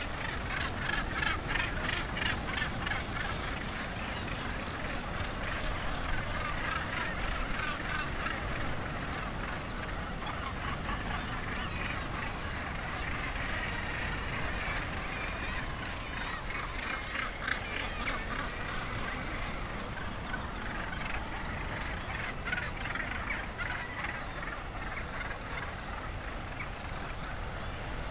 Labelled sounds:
Northern Gannet (Morus bassanus)